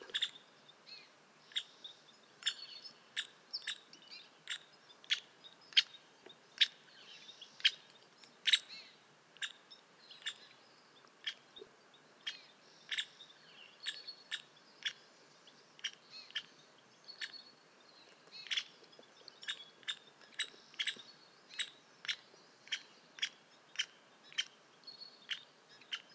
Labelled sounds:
Nuttall's Woodpecker (Dryobates nuttallii)
- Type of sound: call